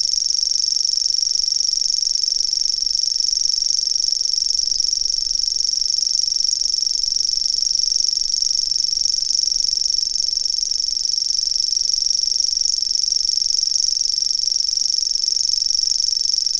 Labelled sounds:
Common Grasshopper Warbler (Locustella naevia)
- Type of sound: song